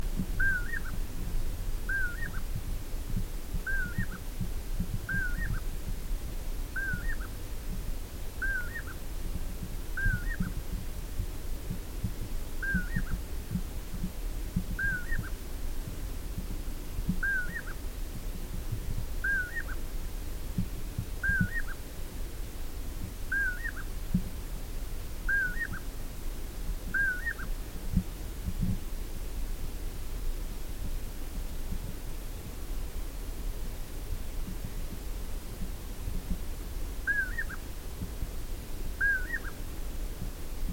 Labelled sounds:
Common Poorwill (Phalaenoptilus nuttallii)
- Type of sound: call
- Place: Angeles Crest Highway mile 40.4, San Gabriel Mountains, Los Angeles County, California, United States
- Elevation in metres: 1400
- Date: 2015-02-09 22:29
- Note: Initially heard calling naturally but softly while making "chuk chuk" calls. Then I played a recording and soon afterward the bird responded. This is a well-known site for this species during warmer months of the year but it's a bit unusual to hear one at this elevation in the first half of February. It had been warm day, with a temperature of about 20 C, but at the time of the recording the temperature was about 8 C. South-facing rocky slope with chaparral. This area burned extensively in 2009 and has partially recovered. Equipment: Olympus LS-10, Telinga 22 inch dish, and Sennheiser ME62 microphone. Low-cut filters on the LS10 and ME62 turned off. Modifications to the file: cropped